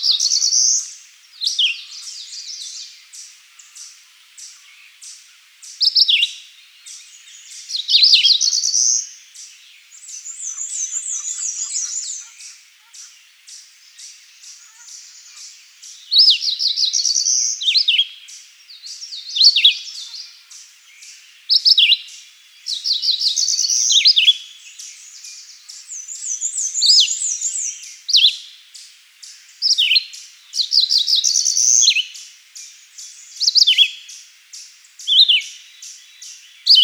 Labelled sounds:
Cerulean Warbler (Setophaga cerulea)
- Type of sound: song